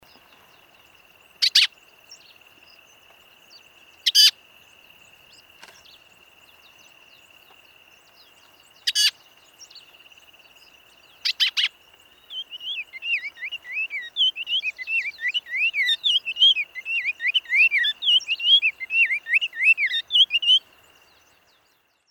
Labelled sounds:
Cinnamon Tanager (Schistochlamys ruficapillus)
- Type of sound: call, song
- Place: Morro do Pai Inácio, Chapada Diamantina, Bahia, Brazil
- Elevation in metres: 1150
- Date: 2004-03-27 17:25
- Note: Single bird perched on bush in cerrado vegetation and campo rupestre